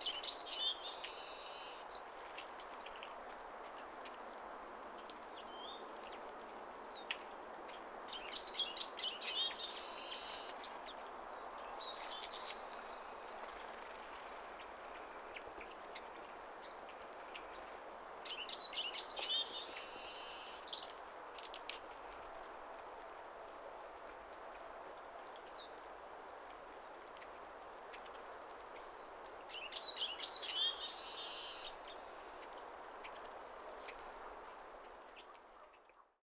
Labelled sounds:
Eurasian Siskin (Spinus spinus)